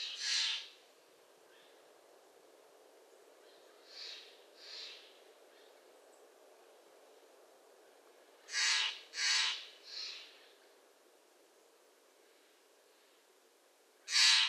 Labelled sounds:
Steller's Jay (Cyanocitta stelleri)
- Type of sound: call